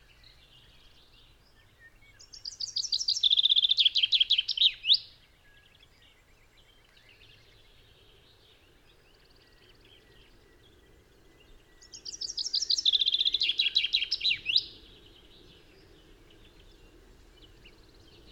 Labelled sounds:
Common Chaffinch (Fringilla coelebs)
- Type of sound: song